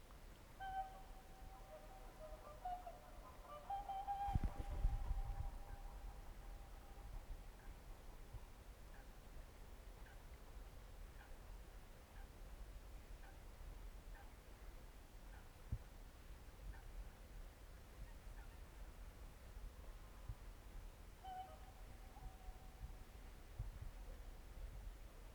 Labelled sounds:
Whooper Swan (Cygnus cygnus)
- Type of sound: call
- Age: adult
- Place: Gmina Milicz, milicki, Dolnośląskie, Poland
- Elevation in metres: 110
- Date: 2020-03-18 21:45
- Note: Big fish pond complex. Recorder Zoom H1. No edit